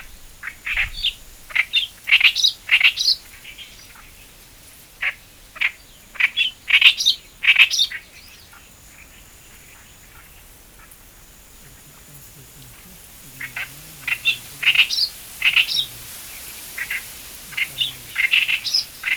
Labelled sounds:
Clamorous Reed Warbler (Acrocephalus stentoreus)
- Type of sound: song